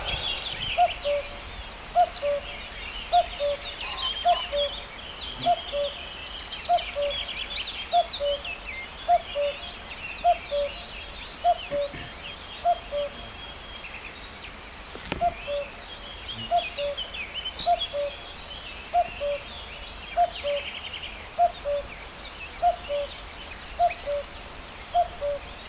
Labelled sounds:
Common Cuckoo (Cuculus canorus)
- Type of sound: song